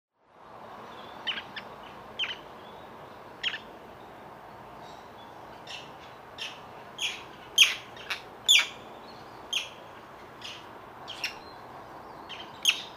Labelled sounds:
Roseate Tern (Sterna dougallii)
- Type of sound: flight call
- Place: Marathon, Monroe, Florida, United States
- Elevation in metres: 0
- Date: 2014-05-25 07:12
- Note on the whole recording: dozen circling building with some Least Terns faintly heard in background around building where they nest